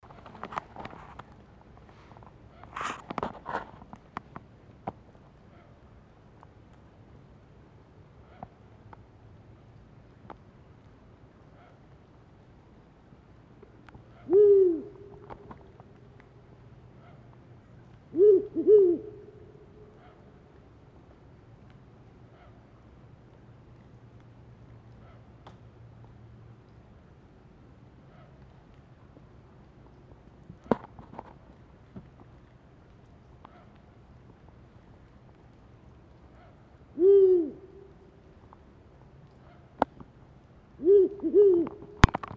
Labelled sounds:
Ural Owl (Strix uralensis)
- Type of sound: song
- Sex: male
- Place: Mykolaivs'kyi district, L'vivs'ka oblast, Ukraine
- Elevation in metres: 280
- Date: 2020-02-26 20:30
- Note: female answer